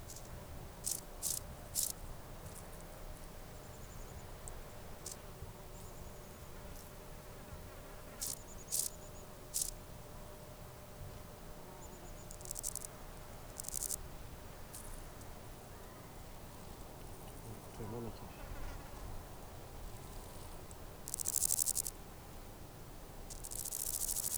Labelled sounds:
Chorthippus binotatus
- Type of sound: calling song
- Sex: male
- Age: adult
- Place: Bretagne, Crozon, E. St.Hernot, France
- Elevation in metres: 90
- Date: 1992-07-31
- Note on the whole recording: wat zeegeluiden (meeuwen, golven), social: m